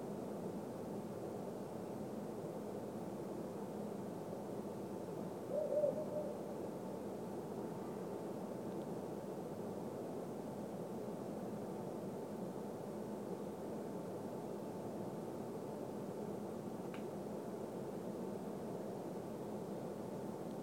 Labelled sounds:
Himalayan Owl (Strix nivicolum)
- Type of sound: song